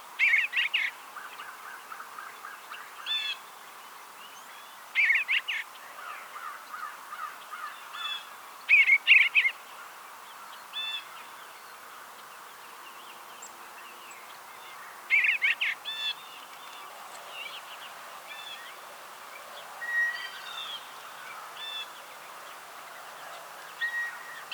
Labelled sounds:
Eastern Bluebird (Sialia sialis)
- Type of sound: call